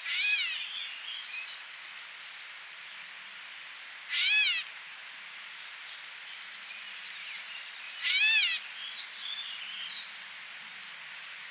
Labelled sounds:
Grey Catbird (Dumetella carolinensis)
- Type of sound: call